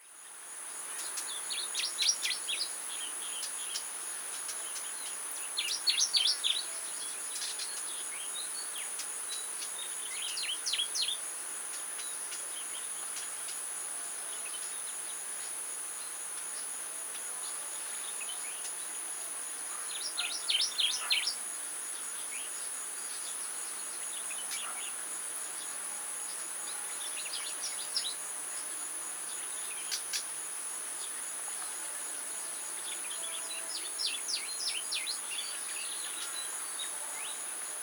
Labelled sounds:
Dusky Warbler (Phylloscopus fuscatus)
- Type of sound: call, song
- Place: Don Nokhoum, Vientiane Prefecture, Laos
- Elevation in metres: 170
- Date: 2023-04-05 07:45